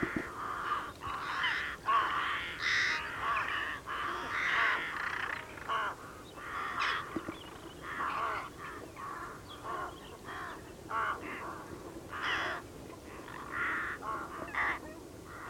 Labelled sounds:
Rook (Corvus frugilegus)
- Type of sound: flight call
- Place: Vains, Manche, Normandie, France
- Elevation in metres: 10
- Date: 2022-01-12 14:30